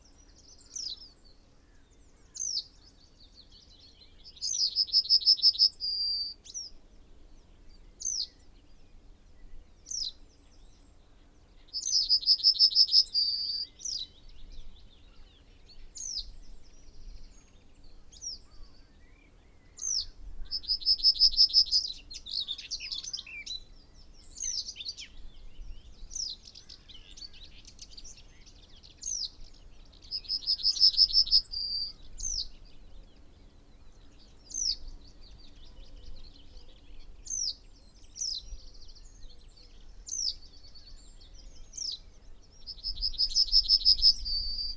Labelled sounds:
Western Yellow Wagtail (Motacilla flava)